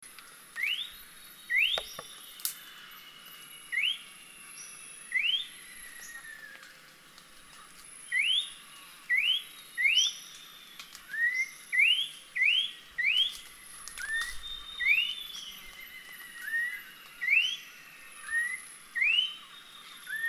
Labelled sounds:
Orange-backed Troupial (Icterus croconotus)
- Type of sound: song
- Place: Purus River, Boca do Acre, State of Amazonas, Brazil
- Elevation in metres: 150
- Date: 2017-06-22 06:30
- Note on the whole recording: FCF02156 - Fonoteca Casa da Floresta